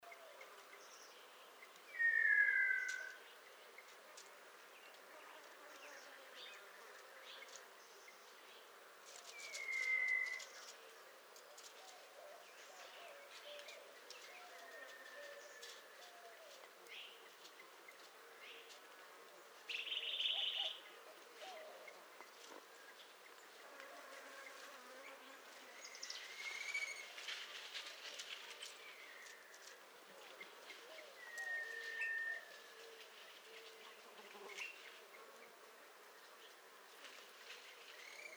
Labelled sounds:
Montezuma Quail (Cyrtonyx montezumae)
- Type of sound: call, duet
- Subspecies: mearnsi
- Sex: female, male
- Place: Portal, Arizona, United States
- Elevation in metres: 1400
- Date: 2015-06-01 07:34
- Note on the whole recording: the same five or six birds (three pairs?) spread around over 120 degrees, and I moved back and forth; a variety of female and male song-calls, often given in a paired fashion, but also separately; second half of recording generally louder, with loudest female songs after 5:42; I did see birds briefly a couple of times, but really have no idea what was going on; third recording of these birds, this the second portion; the amount of spring vocalizing by this species this year was unusual (at least over the last decade plus of drought); note soft contact notes after 4:17